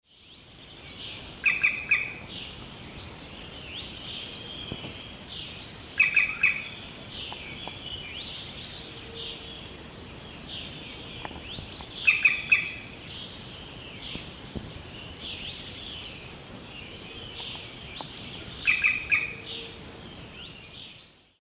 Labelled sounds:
White-tailed Jay (Cyanocorax mystacalis)
- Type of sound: call
- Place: Reserva Natural La Ceiba (Zapotillo - Loja) Malvas, Ecuador
- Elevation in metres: 260
- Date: 2015-04-22 07:30